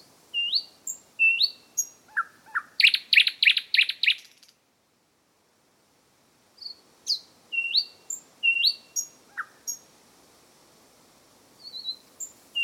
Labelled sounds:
Thrush Nightingale (Luscinia luscinia)
- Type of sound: song